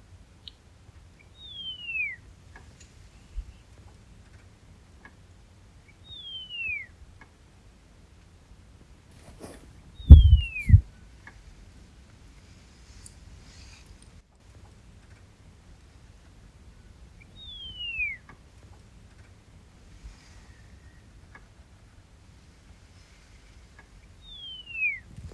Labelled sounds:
Karoo Long-billed Lark (Certhilauda subcoronata)
- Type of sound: call